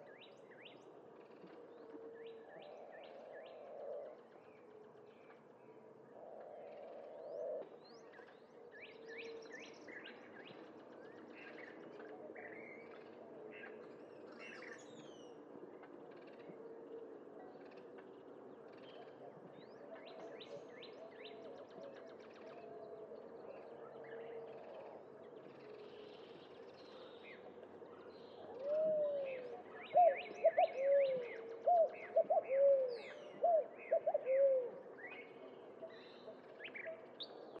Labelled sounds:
Red-billed Pigeon (Patagioenas flavirostris)